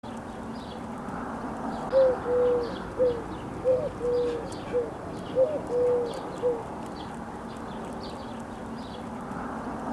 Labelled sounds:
Eurasian Collared Dove (Streptopelia decaocto)
- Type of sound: song
- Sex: male
- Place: Karaulbazar District, Bukhara Province, Uzbekistan
- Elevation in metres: 220
- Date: 2014-05-08 18:00